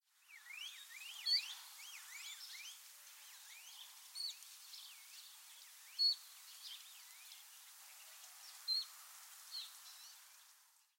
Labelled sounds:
Common Chiffchaff (Phylloscopus collybita)
- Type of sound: call
- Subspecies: tristis
- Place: HaArava Region (near Samar), Be'er Sheva, South District, Israel
- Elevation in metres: 90
- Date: 2019-01-12 09:00